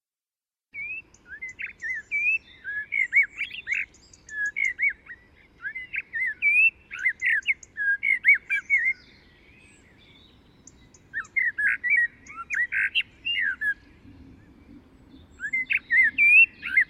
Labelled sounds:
Common Blackbird (Turdus merula)
- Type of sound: song
- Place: Proruby, Eastern Bohemia, Czech Republic
- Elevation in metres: 470
- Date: 2010-03-30 06:15
- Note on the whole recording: Singing bird from a roof of a village house